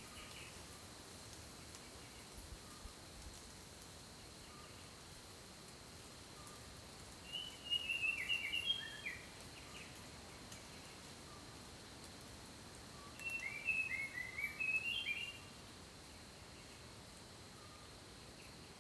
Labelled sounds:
Pale Blue Flycatcher (Cyornis unicolor)
- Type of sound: song